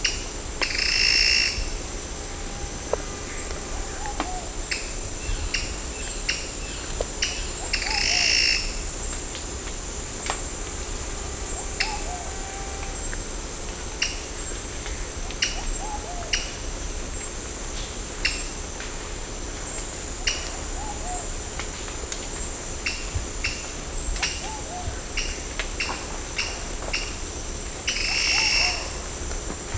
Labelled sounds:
Snethlage's Tody-Tyrant (Hemitriccus minor)
- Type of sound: call
- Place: Noel Kempff Mercado National Park, Lago Caiman, Bolivia
- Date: 2002-12-09 08:45
- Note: Perch height 3 m. Distance to mike: 10 m. series of calls and trills. Habitat: Evergreen lowland forest, Seasonally flooded forest. Ref: NKM14A461